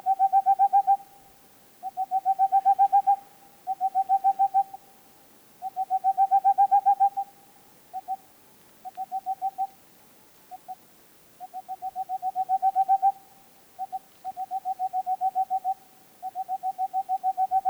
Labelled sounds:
Boreal Owl (Aegolius funereus)